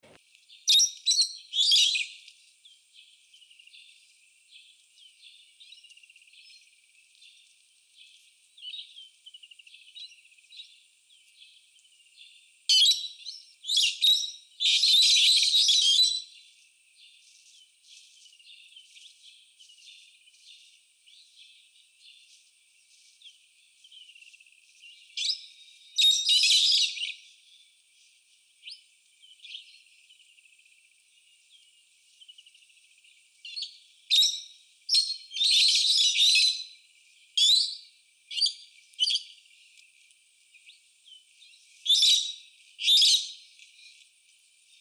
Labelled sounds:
Brown-headed Parrot (Poicephalus cryptoxanthus)
- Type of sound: call
- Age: adult
- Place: Mopani area, Kruger National Park, Limpopo, South Africa
- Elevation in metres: 340
- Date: 2020-02-25 17:00
- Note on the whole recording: Parrots calling while feeding on flowers of Kirkia acuminata inside the rest camp grounds